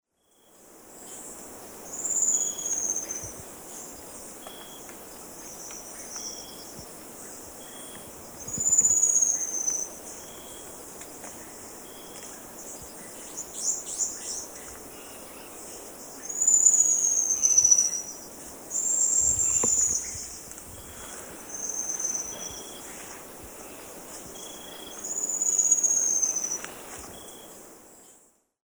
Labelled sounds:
Foothill Stipplethroat (Epinecrophylla spodionota)
- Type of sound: call, song
- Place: Napo: km 11.6 Narupa-Loreto road, Ecuador
- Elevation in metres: 1350
- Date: 1997-01-18